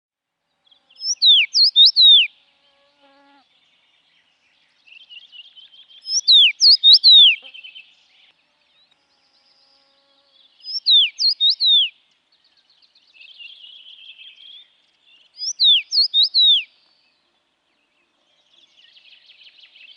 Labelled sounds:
Common Rosefinch (Carpodacus erythrinus)
- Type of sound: song
- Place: Läpiä, Heinola, Finland
- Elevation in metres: 90
- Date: 1985-06-20